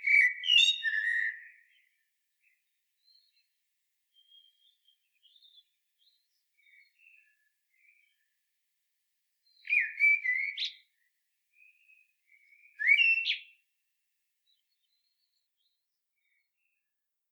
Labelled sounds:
Common Blackbird (Turdus merula)
- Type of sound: song